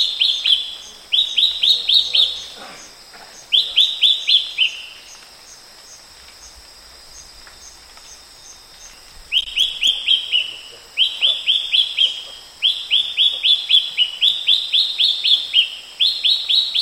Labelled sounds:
Philippine Hawk-Cuckoo (Hierococcyx pectoralis)
- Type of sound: song